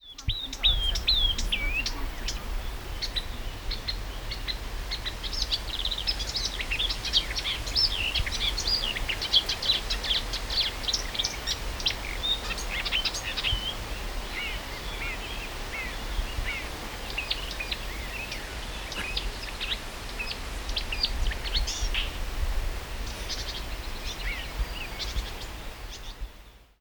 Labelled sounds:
Marsh Warbler (Acrocephalus palustris)
- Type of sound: song
- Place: Gmina Leoncin, Powiat nowodworski, mazowieckie, Poland
- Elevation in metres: 70
- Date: 2018-07-06 11:00